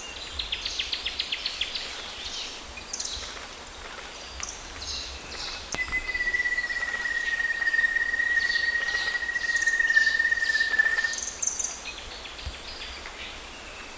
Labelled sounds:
Helmet Vanga (Euryceros prevostii)
- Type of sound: song